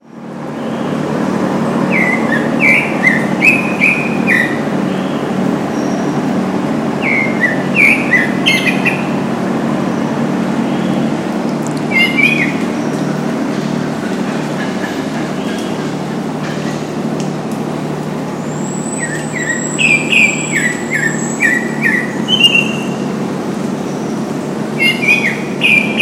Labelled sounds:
Pale-breasted Thrush (Turdus leucomelas)
- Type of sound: song
- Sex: male
- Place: Comandatuba Island, Una, Bahia, Brazil
- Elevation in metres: 0
- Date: 2013-10-10 09:00
- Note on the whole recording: Bird sing near the channel. In the background sound of the boat (motorboat)